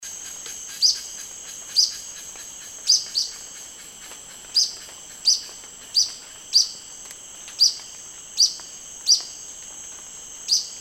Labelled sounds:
Spot-backed Antbird (Hylophylax naevius)
- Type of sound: call
- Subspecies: theresae
- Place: Tierra Blanca, Loreto, Peru
- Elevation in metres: 150
- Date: 2008-05-13 14:31